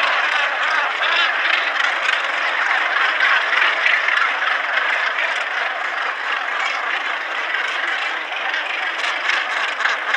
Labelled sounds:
Northern Gannet (Morus bassanus)
- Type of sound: call